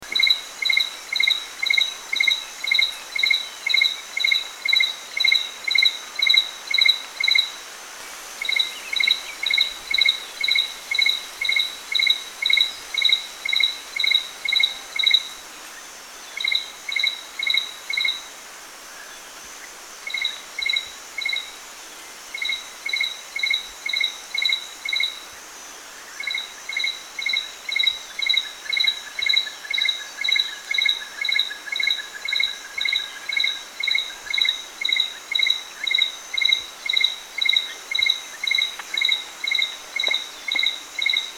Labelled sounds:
Stierling's Wren-Warbler (Calamonastes stierlingi)
- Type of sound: song
- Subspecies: irwini
- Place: Dzalamyama - s of lodge nr dambo, Central Region, Malawi
- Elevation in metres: 1200
- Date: 2015-12-14 10:23
- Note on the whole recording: Same bird as XC366529